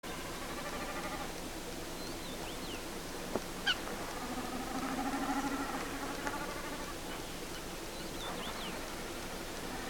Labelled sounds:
Eurasian Coot (Fulica atra)
- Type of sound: call
- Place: Khonuu, Momskiy Natsional'nyy Ulus, Respublika Sakha (Yakutiya), Russian Federation
- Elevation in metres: 200
- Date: 2021-06-08 05:00